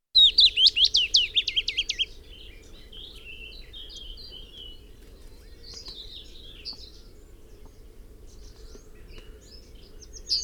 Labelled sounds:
Willow Warbler (Phylloscopus trochilus)
- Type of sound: song
- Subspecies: trochilus
- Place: Ryedale District (near West Lutton), North Yorkshire, England, United Kingdom
- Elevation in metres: 90
- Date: 2018-05-15 05:55